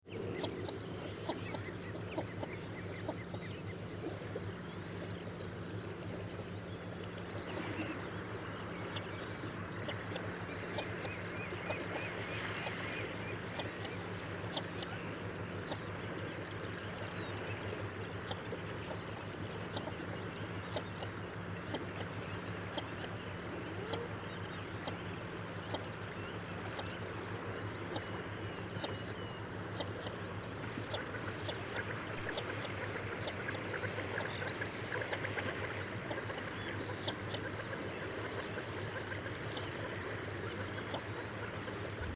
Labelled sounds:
Northern Shoveler (Spatula clypeata)
- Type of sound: song
- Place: Mellby ör, Öland, Sweden
- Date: 2009-04-25